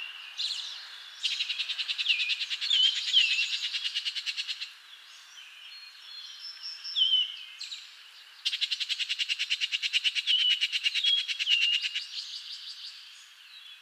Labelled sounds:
Black-backed Oriole (Icterus abeillei)
- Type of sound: call